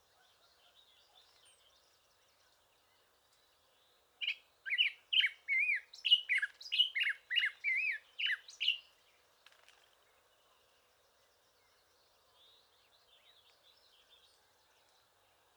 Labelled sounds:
Black-headed Grosbeak (Pheucticus melanocephalus)
- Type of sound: song